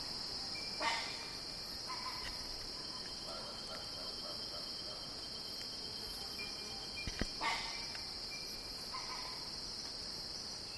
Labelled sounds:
Halmahera Paradise-crow (Lycocorax pyrrhopterus)
- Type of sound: call
- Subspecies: morotensis
- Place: Jalan Logging Besar, East Morotai, Morotai Island, North Maluku, Indonesia
- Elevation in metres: 820
- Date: 2014-07-08 07:12
- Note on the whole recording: A second bird respond at the beginning of the recording. At the edge of logged/primary forest